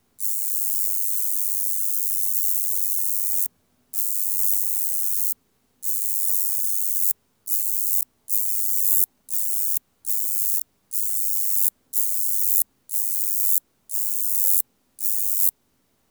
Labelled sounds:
Roesel’s Bush-cricket (Roeseliana roeselii)
- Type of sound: calling song
- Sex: male
- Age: adult
- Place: Eschede, Military grounds Rheinmetall, Germany
- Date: 1993-08-30
- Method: studio recording
- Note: m, macropteer, onder lamp in kooitje, 19,8°C, setting:6,5